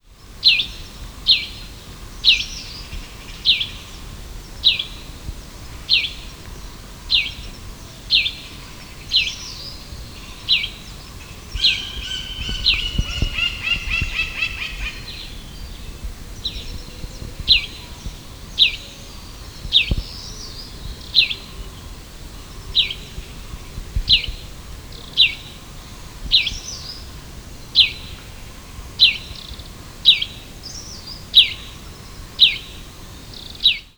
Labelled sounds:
Hill Prinia (Prinia superciliaris)
- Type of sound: call
- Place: Doi Inthanon National Park, KM 37.5, Thailand
- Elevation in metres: 1700
- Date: 1991-03-22